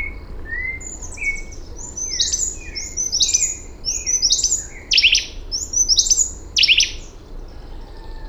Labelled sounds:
Cabanis's Wren (Cantorchilus modestus)
- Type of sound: call, song
- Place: Puntarenas, Costa Rica
- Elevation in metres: 1400
- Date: 2013-05-26 09:30